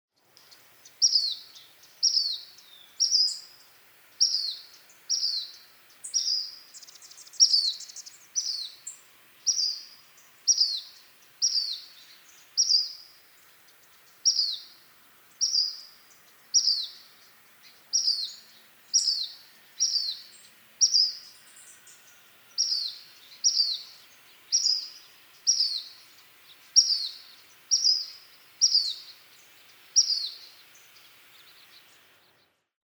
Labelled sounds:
Black Phoebe (Sayornis nigricans)
- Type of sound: song
- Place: Monument Rd and nearby trails, Tijuana River Valley, San Diego, California, United States
- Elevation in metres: 10
- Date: 2012-10-23 08:47